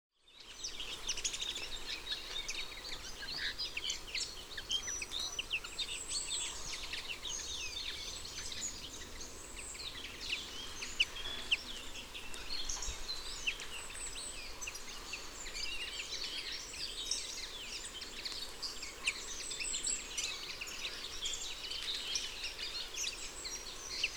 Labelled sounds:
Common Linnet (Linaria cannabina)
- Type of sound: song
- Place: Goirle, Goirle, Noord-Brabant, Netherlands
- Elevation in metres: 20
- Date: 2020-10-11 10:30
- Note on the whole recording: ca 8 ex